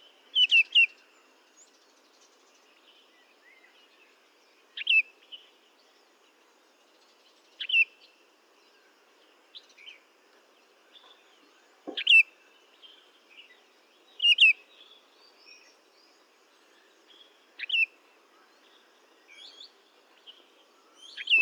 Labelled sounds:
Sooty-headed Bulbul (Pycnonotus aurigaster)